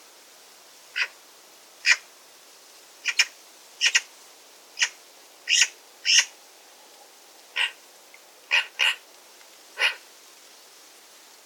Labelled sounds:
Eurasian Magpie (Pica pica)
- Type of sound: call
- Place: Etang du Bagnes, Languedoc-Rousillon, France
- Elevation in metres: 0
- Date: 2021-10-05 10:30